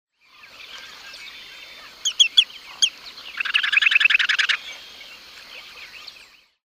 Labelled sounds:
Lesser Yellowlegs (Tringa flavipes)
- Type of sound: call
- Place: River Lakes Conservation Area near Viera, Brevard Co, Florida, United States
- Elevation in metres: 0
- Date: 2018-03-30 08:17